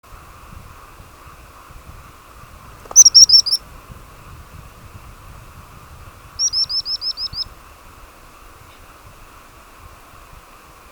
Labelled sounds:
Common Sandpiper (Actitis hypoleucos)
- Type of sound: call
- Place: Khasanskiy rayon, Primorskiy kray, Russian Federation
- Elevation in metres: 130
- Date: 2015-05-08 04:00